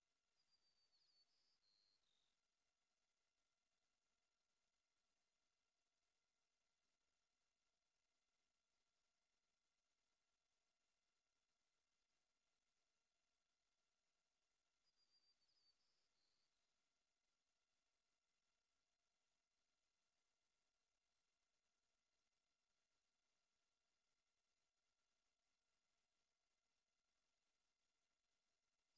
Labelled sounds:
White-crowned Sparrow (Zonotrichia leucophrys)
- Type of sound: song